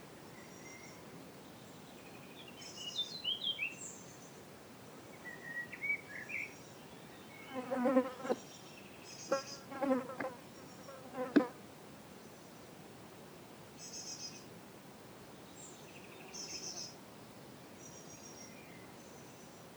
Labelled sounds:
Great Tit (Parus major)
- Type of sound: begging call